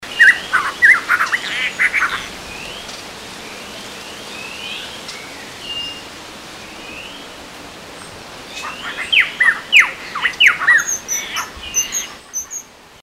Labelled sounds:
Rufous-backed Wren (Campylorhynchus capistratus)
- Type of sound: call, song
- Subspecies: capistratus
- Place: Hotel Bougainvillea, San Jose, Costa Rica
- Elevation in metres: 1200
- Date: 2012-06-28
- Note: There were three birds here possibly a fourth